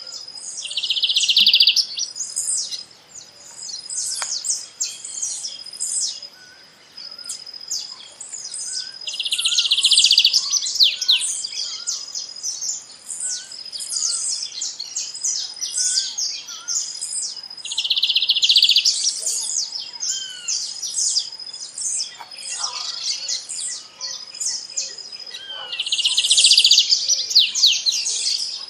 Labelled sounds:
Lined Seedeater (Sporophila lineola)
- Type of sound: song
- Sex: male
- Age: adult
- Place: Reserva do Setor Sítio de Recreio Caraíbas-Goiânia, Goiás, Brazil
- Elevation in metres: 750
- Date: 2021-12-29 7:00